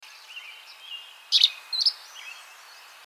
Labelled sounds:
American Grey Flycatcher (Empidonax wrightii)
- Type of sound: song
- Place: Walden Ponds, Boulder County, Colorado, United States
- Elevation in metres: 1600
- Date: 2014-05-17 06:54
- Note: This Gray Flycatcher actually sang a few times, something I've never before heard from migrants in Boulder County